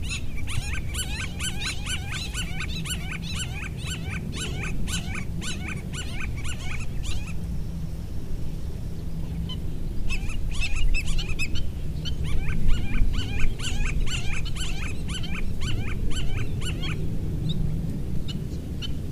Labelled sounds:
White-tailed Lapwing (Vanellus leucurus)
- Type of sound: alarm call, call
- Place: Al Wathba Wetland Reserve, United Arab Emirates
- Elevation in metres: 20
- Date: 2014-06-24 18:30
- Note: Four adults on nearby shoreline, with four fledged juveniles a little further back. Adults calling mainly from ground; only making short flights - not mobbing observer